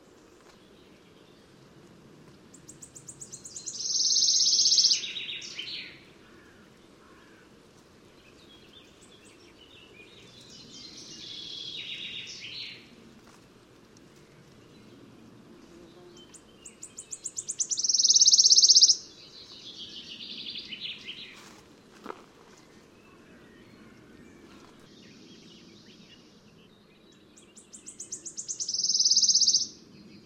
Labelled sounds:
Wood Warbler (Phylloscopus sibilatrix)
- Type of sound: song